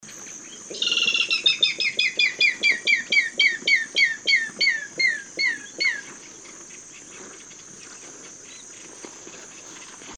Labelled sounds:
African Rail (Rallus caerulescens)
- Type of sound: song
- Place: Nchelenge Papyrus marsh, Luapula Province, Zambia
- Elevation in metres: 950
- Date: 2021-12-18